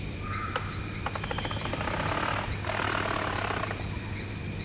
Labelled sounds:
Blue-throated Piping Guan (Pipile cumanensis)
- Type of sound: flight display
- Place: Cocha Cashu Biological Station, Manu National Park, Peru
- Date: 2001-09-27
- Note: Distance to mike: 100 m. single wing-cracking display noise. Habitat: Evergreen lowland forest, Flood plain forest. Ref: CC11B300